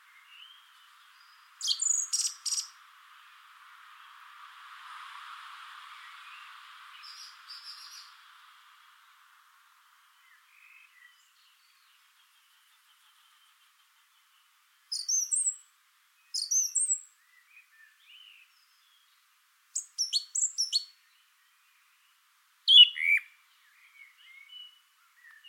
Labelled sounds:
Song Thrush (Turdus philomelos)
- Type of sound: song